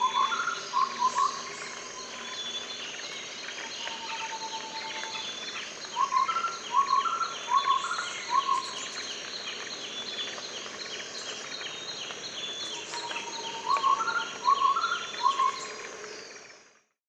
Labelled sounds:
Chestnut-rumped Babbler (Stachyris maculata)
- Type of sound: song